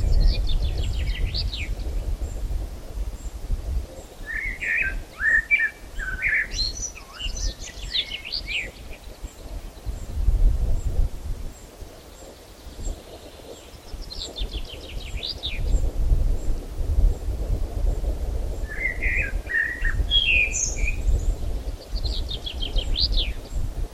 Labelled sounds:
Common Blackbird (Turdus merula)
- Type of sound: song